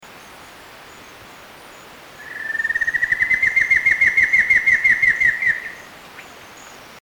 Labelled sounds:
Giant Antshrike (Batara cinerea)
- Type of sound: song
- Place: Jujuy; Calilegua National Park, Argentina